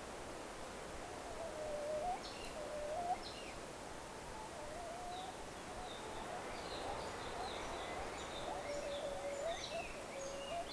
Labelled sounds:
Grey-faced Petrel (Pterodroma gouldi)
- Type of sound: flight call